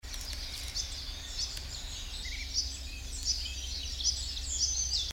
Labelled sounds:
Atlas Pied Flycatcher (Ficedula speculigera)
- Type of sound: call
- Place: Ifran, Ifrane Province, Meknes-Tafilalet, Morocco
- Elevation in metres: 1700
- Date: 2016-04-28 08:30